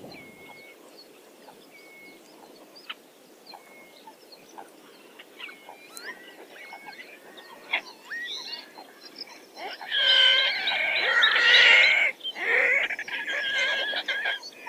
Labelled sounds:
Red-necked Grebe (Podiceps grisegena)
- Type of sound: call